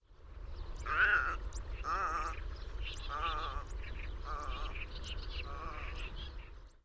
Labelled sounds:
Little Egret (Egretta garzetta)
- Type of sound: call
- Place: Cairo, Egypt
- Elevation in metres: 10
- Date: 2010-05-10 07:00